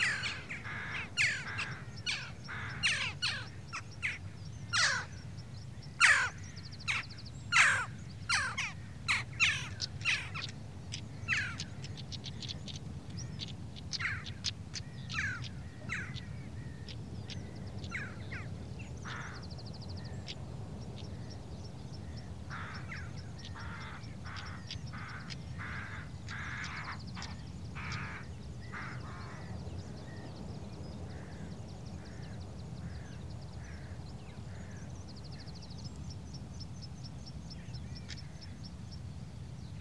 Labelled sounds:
Western Jackdaw (Coloeus monedula)
- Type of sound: flight call